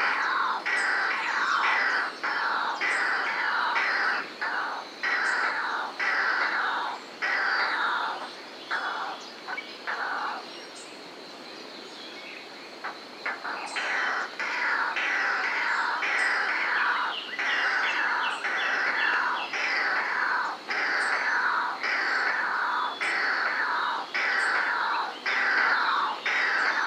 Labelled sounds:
Plain Bush-hen (Amaurornis olivacea)
- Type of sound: song